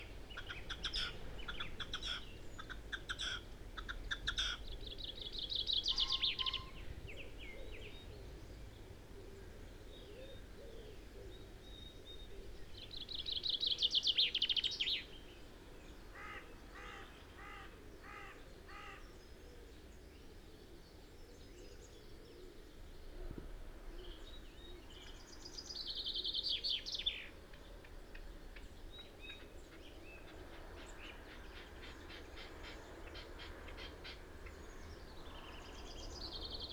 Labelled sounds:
Red-legged Partridge (Alectoris rufa)
- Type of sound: song
- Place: Ryedale District (near Helperthorpe), North Yorkshire, England, United Kingdom
- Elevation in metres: 80
- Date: 2014-05-29 06:04
- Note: Red-legged partridge call/song ..? not filtered ... parabolic